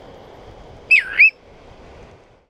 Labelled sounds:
Bristle-thighed Curlew (Numenius tahitiensis)
- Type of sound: flight call
- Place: Tuamotus Islands, The Tuamotu and Gambier Islands, France
- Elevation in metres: 0
- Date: 2021-01-25 16:00